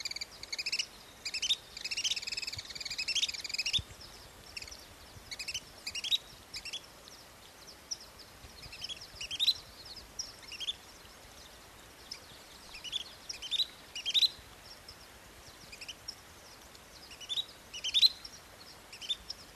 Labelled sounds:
Mouse-colored Thistletail (Asthenes griseomurina)
- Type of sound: call